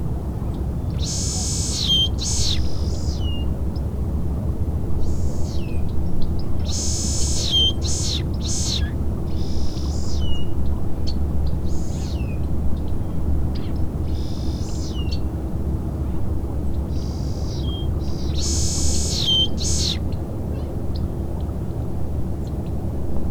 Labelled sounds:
Mourning Sierra Finch (Rhopospina fruticeti)
- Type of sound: song